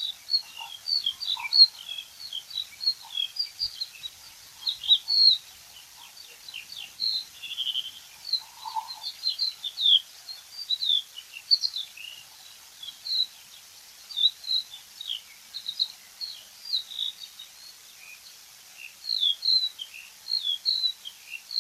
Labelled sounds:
Eurasian Skylark (Alauda arvensis)
- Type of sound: song